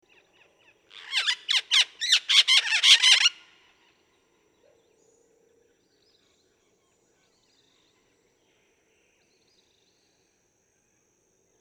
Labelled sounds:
Cuban Amazon (Amazona leucocephala)
- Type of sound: call
- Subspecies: bahamensis
- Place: The Y, South Abaco, Bahamas
- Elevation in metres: 10
- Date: 2016-05-19 07:20
- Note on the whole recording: calls from several different groups of birds, first perched, and then in flight